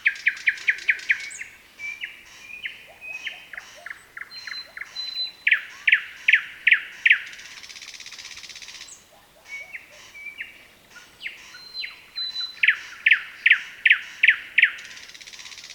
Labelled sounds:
Thrush Nightingale (Luscinia luscinia)
- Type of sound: song